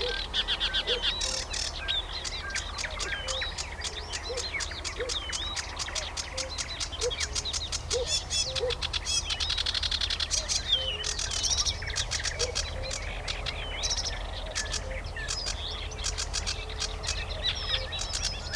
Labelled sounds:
Sedge Warbler (Acrocephalus schoenobaenus)
- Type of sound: song